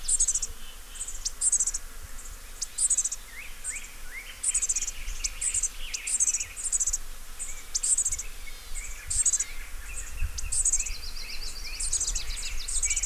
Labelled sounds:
American Bushtit (Psaltriparus minimus)
- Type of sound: call